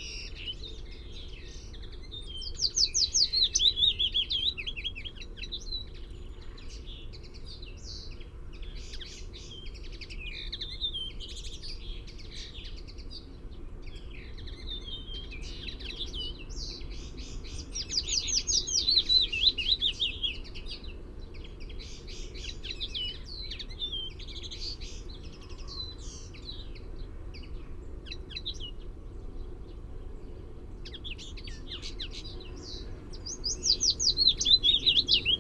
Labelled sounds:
Willow Warbler (Phylloscopus trochilus)
- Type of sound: song